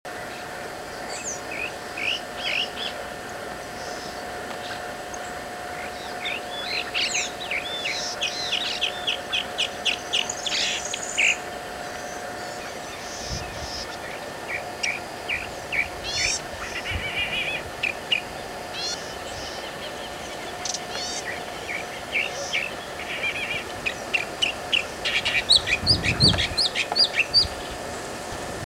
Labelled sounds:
Chalk-browed Mockingbird (Mimus saturninus)
- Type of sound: song
- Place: Estância Santa Maria - Jaguarão, Rio Grande do Sul, Brazil
- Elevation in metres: 25